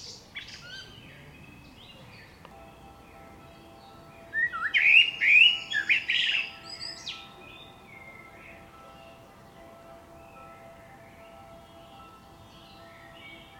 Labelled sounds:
Common Blackbird (Turdus merula)
- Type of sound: song